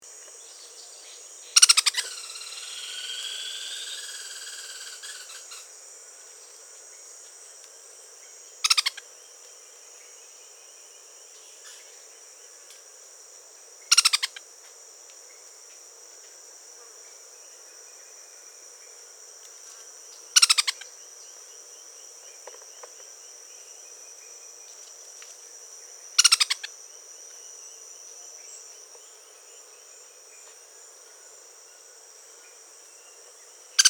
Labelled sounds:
Sepia-capped Flycatcher (Leptopogon amaurocephalus)
- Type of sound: call
- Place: Cristalino Jungle Lodge, MT, Brazil
- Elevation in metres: 250
- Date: 2009-09-09 15:00